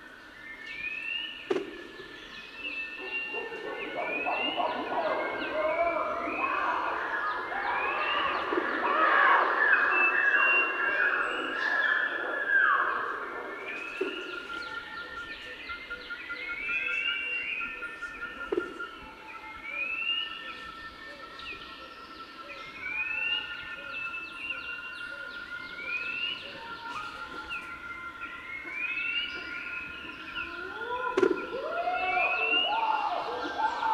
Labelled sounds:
Green-breasted Pitta (Pitta reichenowi)
- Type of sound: display